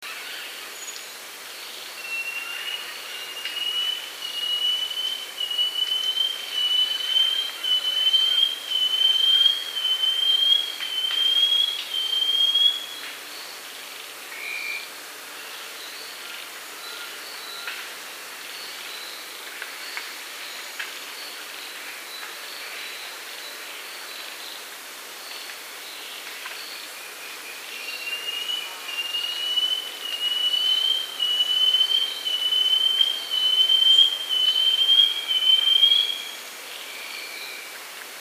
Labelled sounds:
Banded Antbird (Dichrozona cincta)
- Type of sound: song
- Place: Serra dos Carajás, PA, Brazil
- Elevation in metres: 742
- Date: 2009-02-04